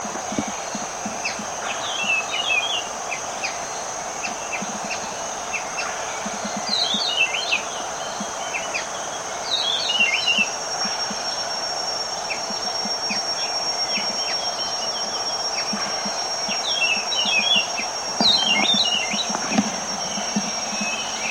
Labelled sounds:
Puff-backed Bulbul (Euptilotus eutilotus)
- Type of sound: song
- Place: Sabah, Malaysia
- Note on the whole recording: Previously published on AVoCet as AV5571. Certainty: 100%. ID determined by: not specifically indicated; recordist normally sees birds recorded and indicates if any question; similar to XC cuts. GPS: very rough estimate from Google Earth